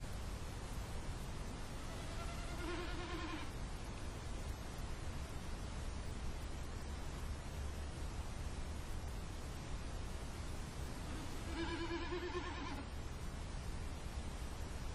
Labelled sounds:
Common Snipe (Gallinago gallinago)
- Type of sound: drumming
- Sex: male
- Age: adult
- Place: Prášily, Klatovy District, Plzeň Region, Czech Republic
- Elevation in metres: 850
- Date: 2020-05-29 04:00